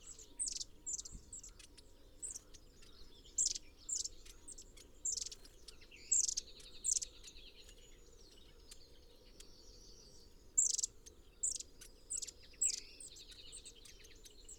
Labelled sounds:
Long-tailed Tit (Aegithalos caudatus)
- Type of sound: call
- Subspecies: rosaceus
- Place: Ryedale District (near Helperthorpe), North Yorkshire, England, United Kingdom
- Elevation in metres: 80
- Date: 2018-06-07 06:22
- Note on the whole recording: Long-tailed tit call ... not filtered ... parabolic ... background noise